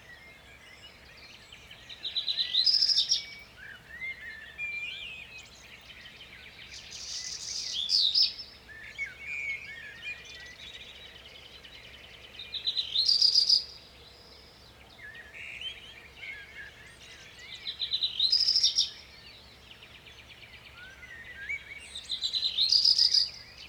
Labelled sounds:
Black Redstart (Phoenicurus ochruros)